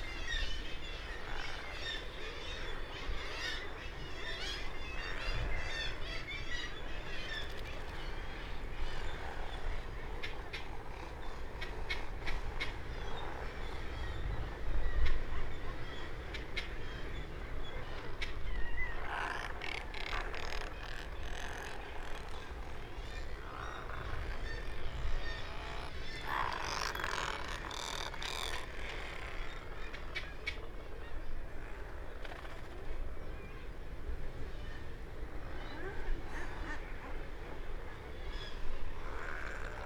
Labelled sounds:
Razorbill (Alca torda)
- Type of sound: call